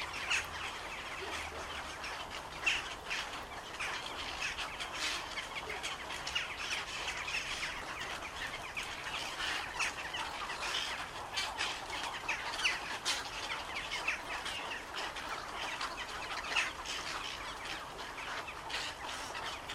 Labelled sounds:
Western Cattle Egret (Bubulcus ibis)
- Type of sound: call